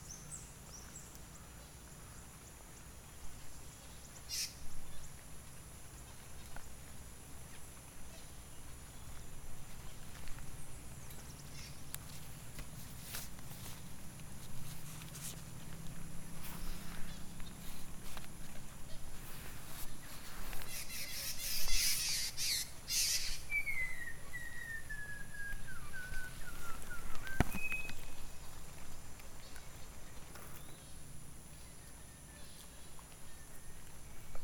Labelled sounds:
Yellowish Bulbul (Hypsipetes everetti)
- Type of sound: call, song
- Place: Dinagat Island, Philippines
- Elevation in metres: 50
- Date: 2019-04-10 07:30